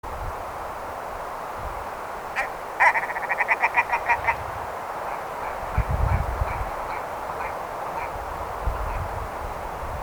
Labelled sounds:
Willow Ptarmigan (Lagopus lagopus)
- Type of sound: song
- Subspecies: koreni
- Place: Momskiy Natsional'nyy Ulus, Sakha Republic, Russian Federation
- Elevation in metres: 1200
- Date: 2021-06-27 03:00